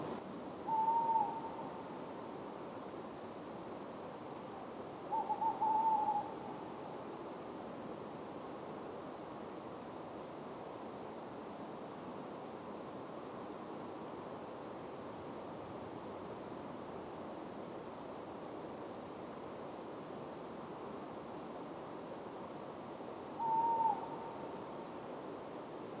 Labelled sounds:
Tawny Owl (Strix aluco)
- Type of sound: song
- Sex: male
- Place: Augsburg, Hugenotten Weg -7brusta.nihol, Germany
- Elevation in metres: 500
- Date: 2016-06-01 22:00
- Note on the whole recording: in mixed forest -- sound was trapped -{habi II}